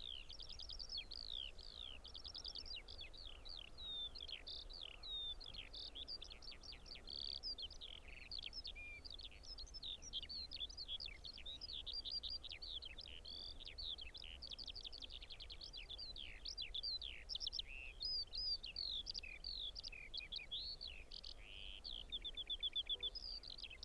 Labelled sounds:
Eurasian Skylark (Alauda arvensis)
- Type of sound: song